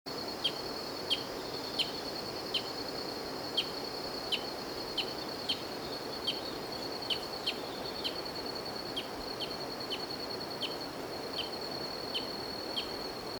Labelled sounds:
Brazilian Tanager (Ramphocelus bresilia)
- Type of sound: call
- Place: Rio de Janeiro; Itatiaia National Park, Brazil
- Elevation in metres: 1400
- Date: 2013-03-21 10:00